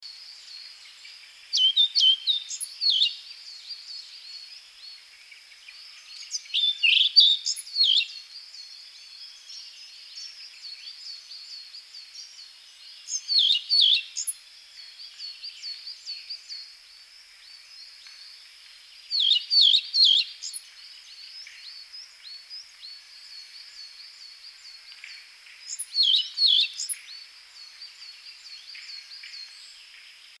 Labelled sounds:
European Pied Flycatcher (Ficedula hypoleuca)
- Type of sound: song
- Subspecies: iberiae
- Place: El Barco de Ávila - Piedrahíta (Alto Tormes y Valle del Corneja) (near Hoyos del Espino), Ávila, Castilla y León, Spain
- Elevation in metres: 1400
- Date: 2017-05-01 11:00
- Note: Male from resident camping Gredos couple; same as XC379602; song after inspecting potential nest hollow